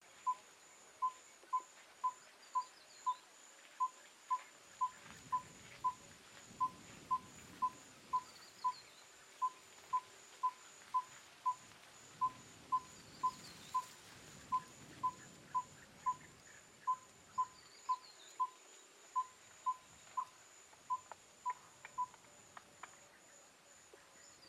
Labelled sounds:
Yellow-rumped Tinkerbird (Pogoniulus bilineatus)
- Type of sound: song
- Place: Abrafo Forest, Ghana
- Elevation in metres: 170
- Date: 2022-12-31 07:30